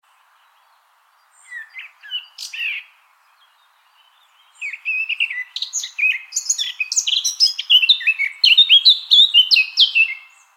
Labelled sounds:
Eurasian Blackcap (Sylvia atricapilla)
- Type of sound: song
- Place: Augsburg, Stadtwald, Hundszwing-Geräumt, Germany
- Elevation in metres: 510
- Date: 2011-07-06
- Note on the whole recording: in a mixed forest - same bird better filtered XC158894